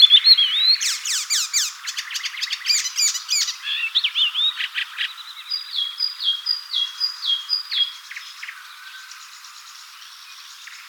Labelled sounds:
Icterine Warbler (Hippolais icterina)
- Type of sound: song
- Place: Strängnäs Municipality, Södermanland County, Sweden
- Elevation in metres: 10
- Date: 2023-05-26 05:30